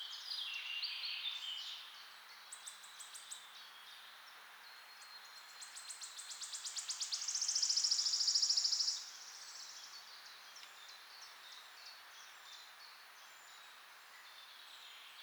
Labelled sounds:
Wood Warbler (Phylloscopus sibilatrix)
- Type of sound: song
- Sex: male
- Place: Gmina Lipno (near Wilkowice), leszczyński, Wielkopolskie, Poland
- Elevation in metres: 120
- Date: 2021-05-20 10:00